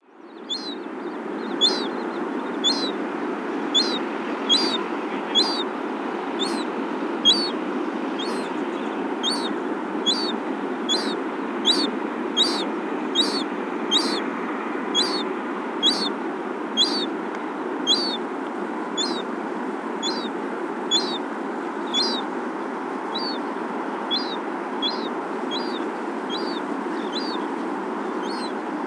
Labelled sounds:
Western Gull (Larus occidentalis)
- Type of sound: begging call, call
- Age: juvenile
- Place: Morro Bay, Morro Strand State Beach, San Luis Obispo County, California, United States
- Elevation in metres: 0
- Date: 2018-09-08 8:37
- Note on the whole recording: (Recorded with Marantz PMD 661, Sennheiser ME62, 24 inch Roché parabola)